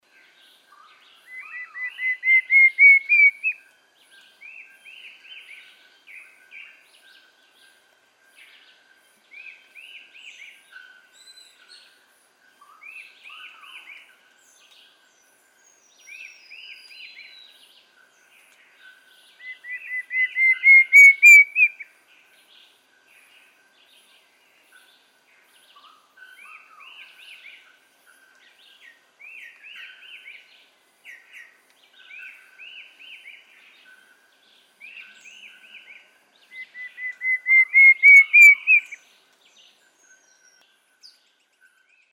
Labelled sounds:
Speckle-breasted Antpitta (Cryptopezus nattereri)
- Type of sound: Song
- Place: Estrada da Graciosa, Paraná state, Brazil
- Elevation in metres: 875
- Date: 2002-12-02 10:03